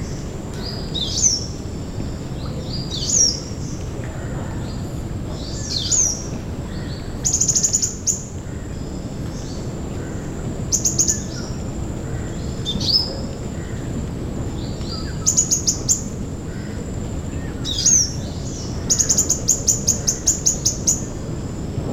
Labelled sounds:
Copper-throated Sunbird (Leptocoma calcostetha)
- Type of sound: song